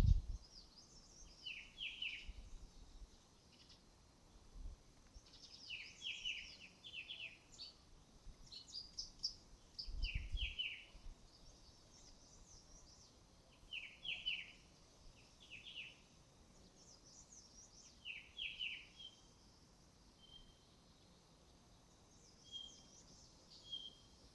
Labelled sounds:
Blyth's Shrike-babbler (Pteruthius aeralatus)